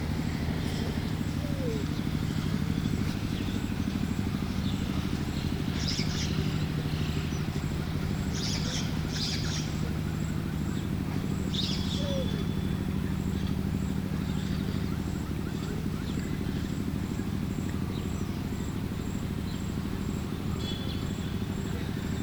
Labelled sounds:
Northern White-faced Owl (Ptilopsis leucotis)
- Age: adult
- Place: University Campus, Maiduguri, Borno, Nigeria
- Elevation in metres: 340
- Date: 2020-08-07 07:30
- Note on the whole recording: Hidden in thick dark old neem (Azadirachta indica) tree canopy